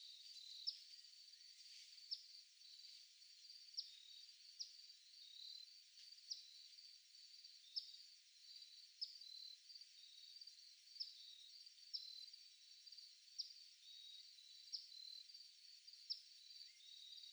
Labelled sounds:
Eastern Phoebe (Sayornis phoebe)
- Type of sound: call
- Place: Dover, Kent County, Delaware, United States
- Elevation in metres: 10
- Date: 2015-10-15 14:00
- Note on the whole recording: Filtered background noise. Habitat: Urban yard. Perched on dead tree, bird about halfway up. Behavior: Perched, flycatching